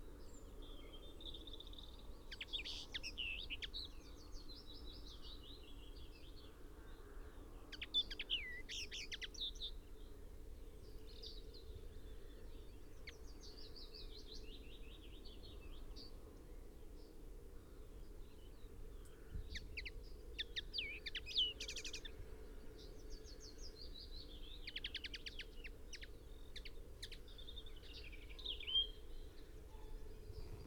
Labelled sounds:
Common Linnet (Linaria cannabina)
- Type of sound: song